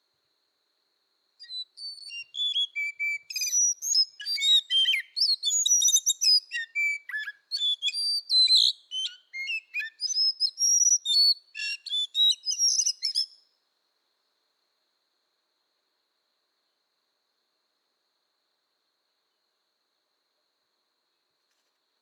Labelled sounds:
Blue Whistling Thrush (Myophonus caeruleus)